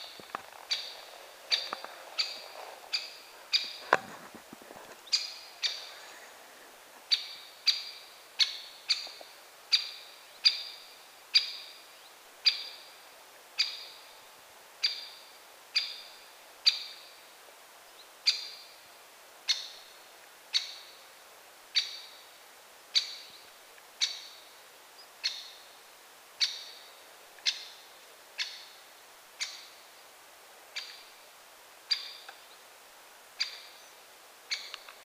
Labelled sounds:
Great Spotted Woodpecker (Dendrocopos major)
- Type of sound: call